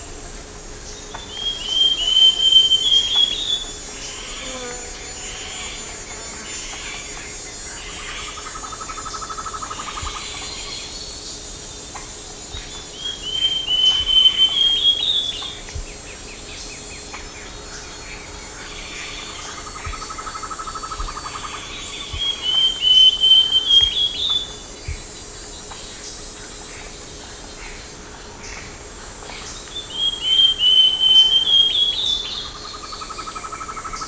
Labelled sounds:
Blue-black Grosbeak (Cyanoloxia cyanoides)
- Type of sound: song
- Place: Noel Kempff Mercado National Park, Los Fierros, Bolivia
- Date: 2002-11-22 07:00
- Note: series of songs; bird in a large MSF. Habitat: Evergreen lowland forest, Terra firme forest. Ref: NKM10A280